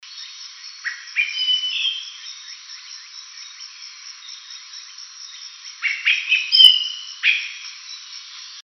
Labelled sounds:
Lawrence's Thrush (Turdus lawrencii)
- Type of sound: call, song
- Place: Humaitá, Amazonas, Brazil
- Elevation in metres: 60
- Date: 2014-09-12 06:30